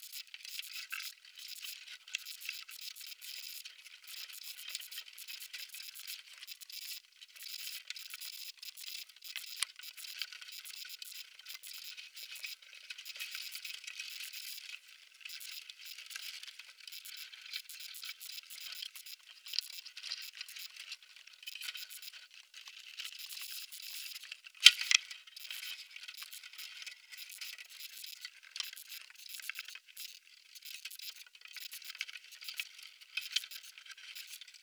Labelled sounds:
Ligurian Alpine Bush-cricket (Anonconotus ligustinus)
- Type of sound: courtship song